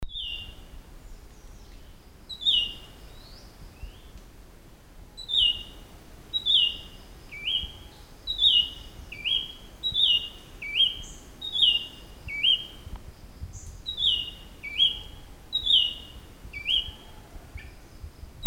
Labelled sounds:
Sumatran Babbler (Pellorneum buettikoferi)
- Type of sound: song
- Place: Way Kambas NP, Lampung, Sumatra, Indonesia
- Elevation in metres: 30
- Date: 2019-11-13 06:00